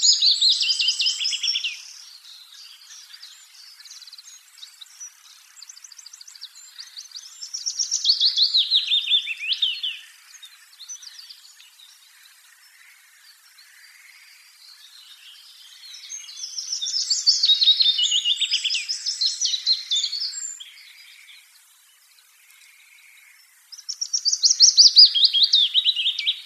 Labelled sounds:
Willow Warbler (Phylloscopus trochilus)
- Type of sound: song